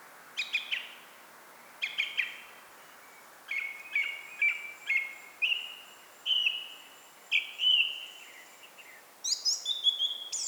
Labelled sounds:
Song Thrush (Turdus philomelos)
- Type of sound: song